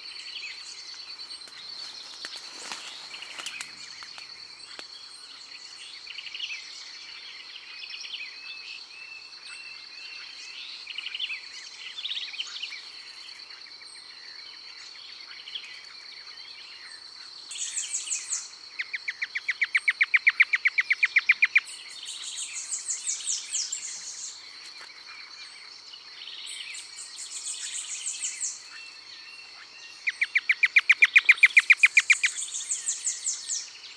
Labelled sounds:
Black-hooded Antwren (Formicivora erythronotos)